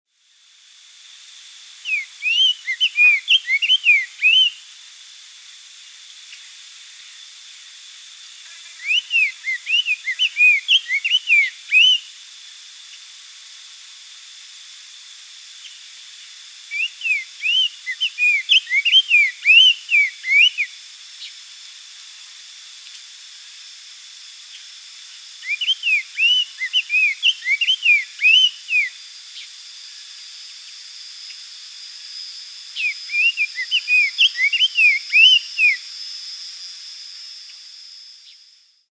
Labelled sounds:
Black-faced Tanager (Schistochlamys melanopis)
- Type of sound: song
- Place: Estancia Caparu, Lagunitas, Santa Cruz, Bolivia
- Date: 2005-10-20